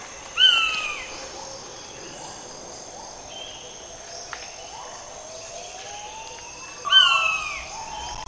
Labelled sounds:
Banded Woodpecker (Chrysophlegma miniaceum)
- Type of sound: call
- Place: Panti Bird Sanctuary, Johor, Malaysia
- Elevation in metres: 30
- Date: 2014-07-20 09:00